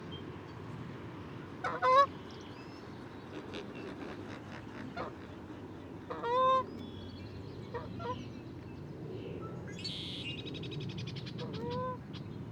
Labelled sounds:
Canada Goose (Branta canadensis)
- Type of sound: call, flight call
- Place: Iona island, Canada
- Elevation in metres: 10
- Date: 2019-05-24 08:00